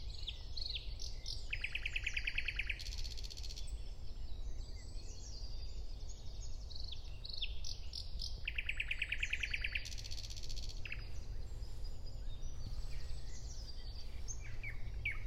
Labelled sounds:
Thrush Nightingale (Luscinia luscinia)
- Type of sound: song